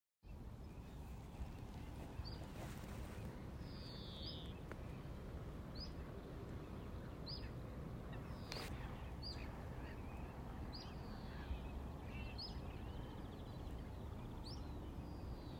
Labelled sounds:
Common Chiffchaff (Phylloscopus collybita)
- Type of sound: call
- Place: Uppsala, Uppsala, Uppsala County, Sweden
- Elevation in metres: 0
- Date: 2024-04-12 11:09
- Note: Tristis-type call